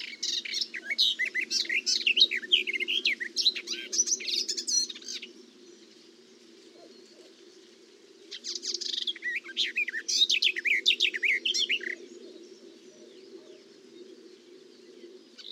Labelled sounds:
Garden Warbler (Sylvia borin)
- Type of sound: song